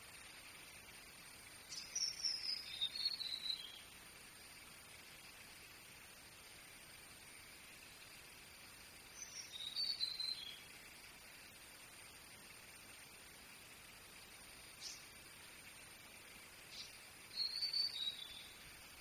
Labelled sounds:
Yellow-bellied Warbler (Abroscopus superciliaris)
- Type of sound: song
- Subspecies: schwaneri
- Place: Rafflesia Information Centre, Crocker Range, Sabah, Borneo, Malaysia
- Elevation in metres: 1400
- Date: 2015-04-06 11:30